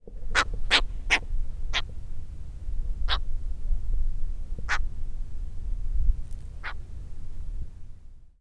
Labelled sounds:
Caspian Tern (Hydroprogne caspia)
- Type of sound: alarm call, flight call
- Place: Sharma, Duba, Tabuk Province, Saudi Arabia
- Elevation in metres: 0
- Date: 2023-03-28 11:00